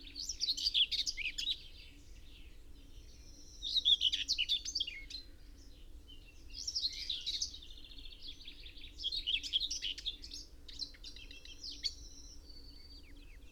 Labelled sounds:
Common Whitethroat (Curruca communis)
- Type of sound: song